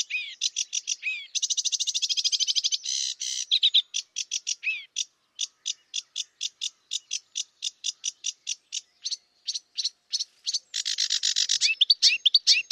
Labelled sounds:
Sedge Warbler (Acrocephalus schoenobaenus)
- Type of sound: song